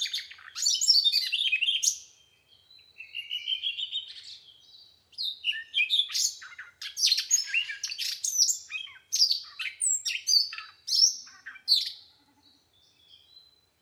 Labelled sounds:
Siberian Rubythroat (Calliope calliope)
- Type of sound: song